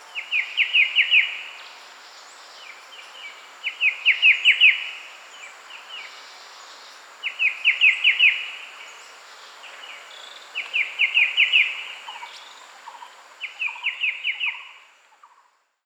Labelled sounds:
Blyth's Shrike-babbler (Pteruthius aeralatus)
- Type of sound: song